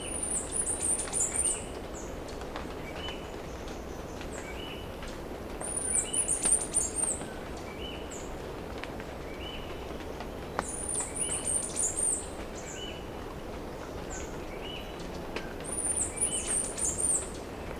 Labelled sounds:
Chestnut-capped Brushfinch (Arremon brunneinucha)